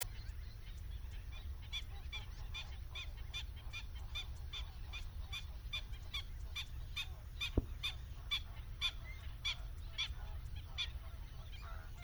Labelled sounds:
Black-winged Stilt (Himantopus himantopus)
- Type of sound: alarm call
- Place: Cabras, Provincia di Oristano, Sardegna, Italy
- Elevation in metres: 0
- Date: 2016-07-07 09:00